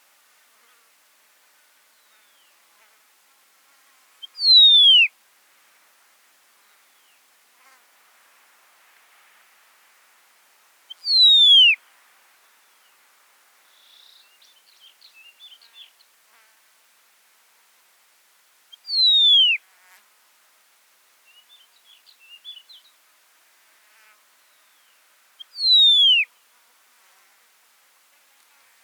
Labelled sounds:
Eastern Long-billed Lark (Certhilauda semitorquata)
- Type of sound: song